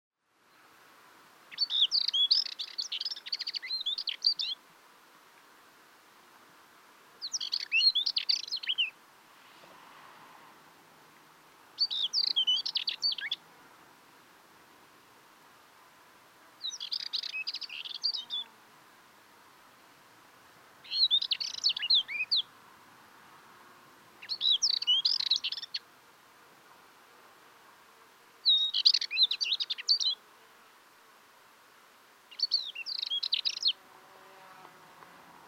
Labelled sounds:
Spectacled Warbler (Curruca conspicillata)
- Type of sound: song
- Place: Paul do Serra, Madeira, Portugal
- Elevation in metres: 1400
- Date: 2017-06-04 13:00